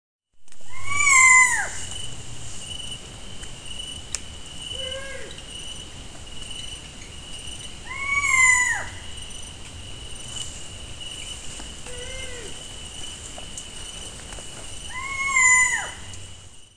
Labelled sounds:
Mottled Owl (Strix virgata)
- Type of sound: call
- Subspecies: virgata
- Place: La Cumbre, Valle del Cauca, Colombia
- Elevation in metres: 2000
- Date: 2020-11-18 19:00